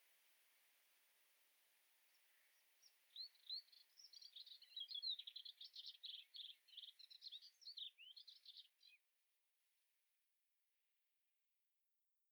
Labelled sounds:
Melodious Warbler (Hippolais polyglotta)
- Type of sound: song